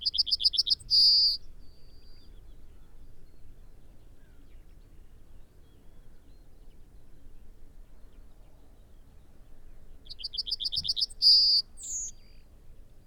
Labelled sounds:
Yellowhammer (Emberiza citrinella)
- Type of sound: song